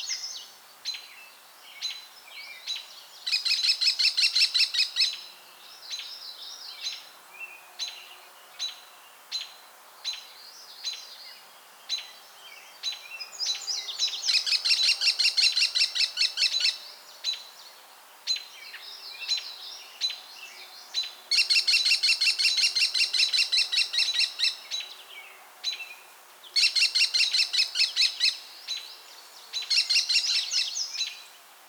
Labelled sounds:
American Kestrel (Falco sparverius)
- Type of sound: call